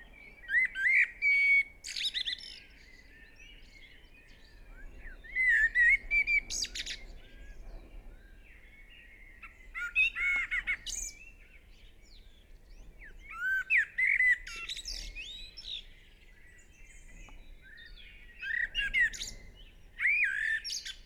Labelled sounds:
Common Blackbird (Turdus merula)
- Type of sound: song